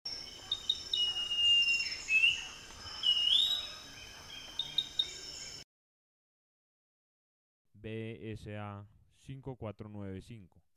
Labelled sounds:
Brown-winged Schiffornis (Schiffornis turdina)
- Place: PNN Chiribiquete, cunaré- Amú, Colombia
- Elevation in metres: 350
- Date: 2001-01-02